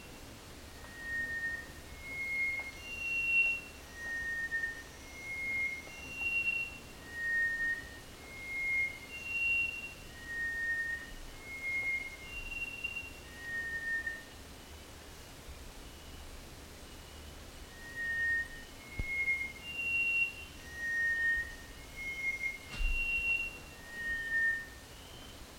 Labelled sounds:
Chestnut-breasted Wren (Cyphorhinus thoracicus)
- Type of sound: song